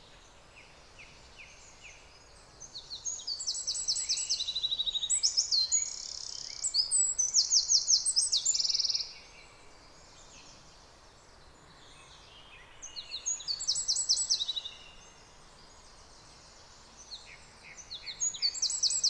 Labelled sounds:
Eurasian Wren (Troglodytes troglodytes)
- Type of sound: song